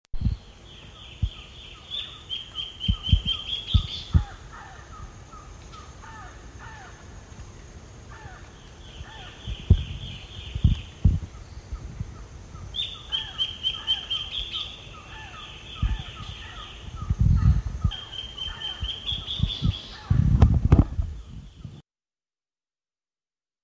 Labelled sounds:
Guianan Warbling Antbird (Hypocnemis cantator)
- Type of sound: song
- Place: Near Iwokrama, Guyana
- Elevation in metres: 20
- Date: 2006-11-22
- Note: Guianan Warbling Antbird H. cantantor